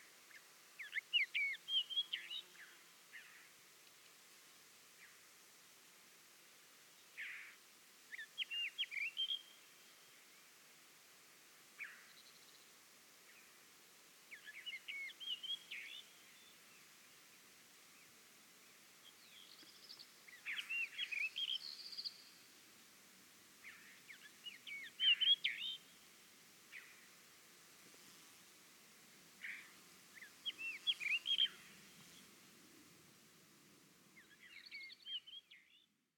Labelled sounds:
Common Rock Thrush (Monticola saxatilis)
- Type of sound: song